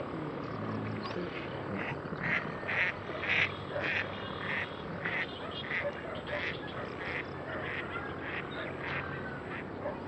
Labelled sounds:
Philippine Duck (Anas luzonica)
- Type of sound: call
- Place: Bislig Airport, Philippines
- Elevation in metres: 10
- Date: 2016-05-28 16:30